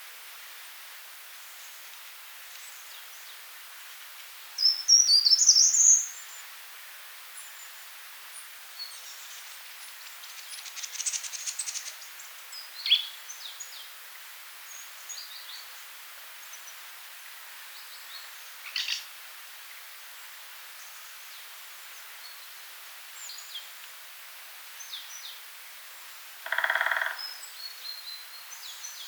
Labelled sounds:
Great Spotted Woodpecker (Dendrocopos major)
- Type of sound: drumming